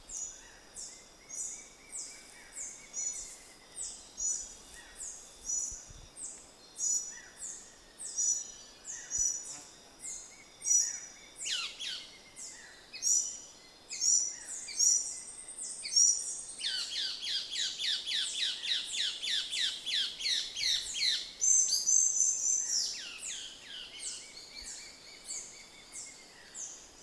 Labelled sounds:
Carmiol's Tanager (Chlorothraupis carmioli)
- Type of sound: call
- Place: TCU Research Station, Costa Rica
- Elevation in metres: 700
- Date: 2011-03-18 06:00
- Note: Calls given during display filght? (made three rapid 10m circles), primary forest 1st light